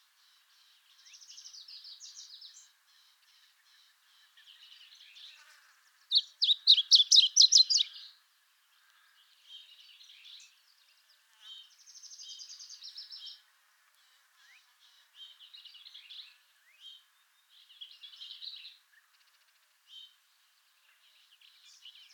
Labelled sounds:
Varied Bunting (Passerina versicolor)
- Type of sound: subsong